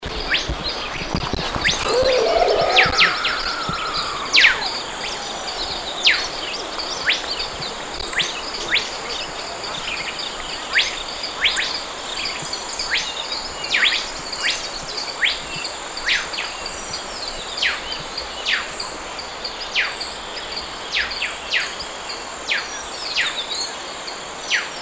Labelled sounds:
Pollen's Vanga (Xenopirostris polleni)
- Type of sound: call, song
- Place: Ranomafana National Park, Fianarantsoa, Madagascar
- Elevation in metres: 1100
- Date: 2013-11-07 16:30